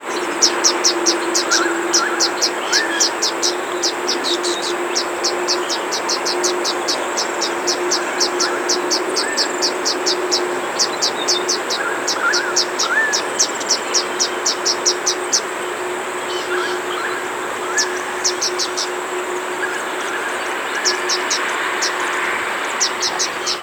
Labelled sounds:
Yellow Thornbill (Acanthiza nana)
- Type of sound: alarm call, call
- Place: Kyeemagh, Rockdale City Council, New South Wales, Australia
- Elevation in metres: 0
- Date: 2016-12-08 19:00
- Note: Some aircraft noise